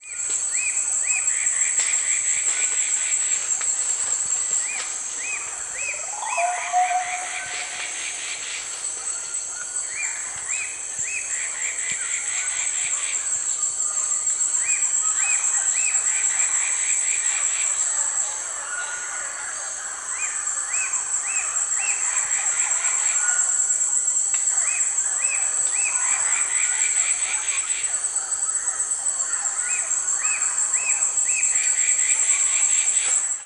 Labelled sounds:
Pearly Antshrike (Megastictus margaritatus)
- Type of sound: song
- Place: Novo Airão, Amazonas, Brazil
- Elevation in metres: 70
- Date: 2019-04-01 17:34
- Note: Terra firme. After a brief playback two birds were replied, but never getting close